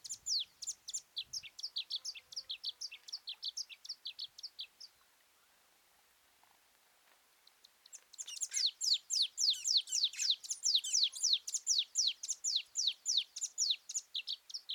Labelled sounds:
Long-tailed Reed Finch (Donacospiza albifrons)
- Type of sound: song